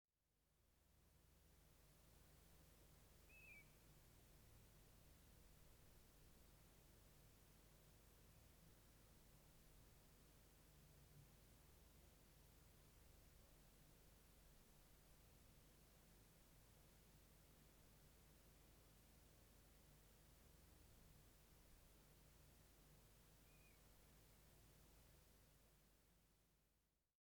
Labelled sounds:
European Golden Plover (Pluvialis apricaria)
- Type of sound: nocturnal flight call
- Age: adult
- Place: Rùm, Highland Council, Scotland, United Kingdom
- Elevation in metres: 10
- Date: 2022-03-31 22:35